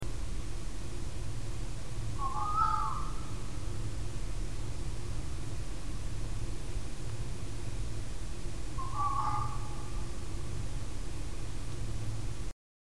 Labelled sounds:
Tawny Owl (Strix aluco)
- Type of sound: call
- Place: Flüh, Dorneck, Solothurn, Switzerland
- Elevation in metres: 420
- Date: 2016-12-15 01:30
- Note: Can this possibly be a Tawny Owl? Thanks for any expert commentary! Pierre